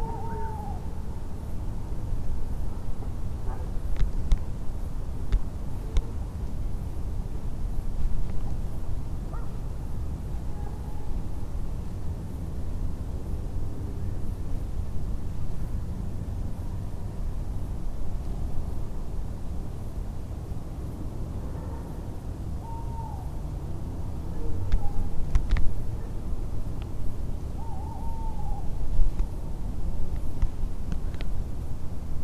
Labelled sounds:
Black-crowned Night Heron (Nycticorax nycticorax)
- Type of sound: nocturnal flight call